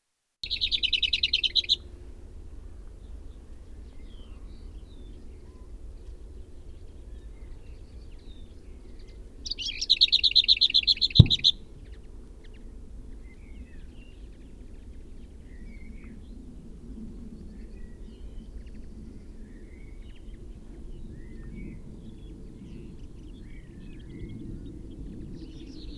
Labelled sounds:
Lesser Whitethroat (Curruca curruca)
- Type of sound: song
- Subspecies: curruca
- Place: Ryedale District (near West Lutton), North Yorkshire, England, United Kingdom
- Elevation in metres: 100
- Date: 2018-05-01 06:25